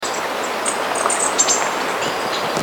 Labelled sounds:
Black-throated Bushtit (Aegithalos concinnus)
- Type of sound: call
- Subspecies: concinnus
- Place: Sitou, Nantou County, Taiwan
- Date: 2002-01-03
- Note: short burst of calls